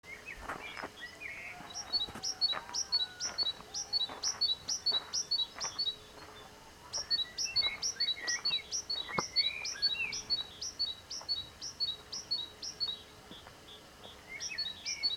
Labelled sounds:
Great Tit (Parus major)
- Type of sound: song
- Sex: male
- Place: Cəngəmiran, Lerik, Ardabil Province, Azerbaijan
- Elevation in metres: 1100
- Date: 2019-04-04 07:00